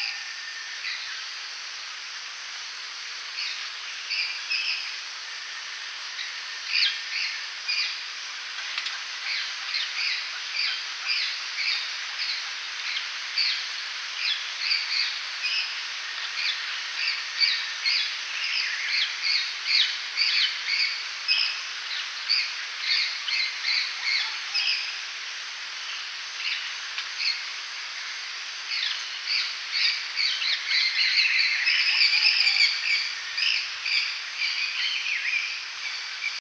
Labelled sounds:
Black-capped Parakeet (Pyrrhura rupicola)
- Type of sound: call